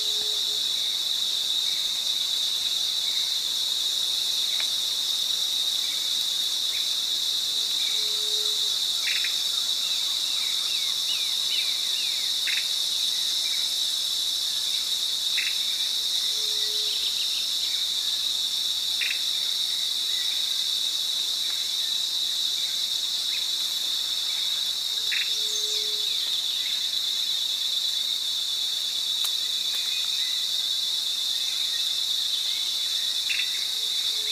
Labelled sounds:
Ochre-faced Tody-Flycatcher (Poecilotriccus plumbeiceps)
- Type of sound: call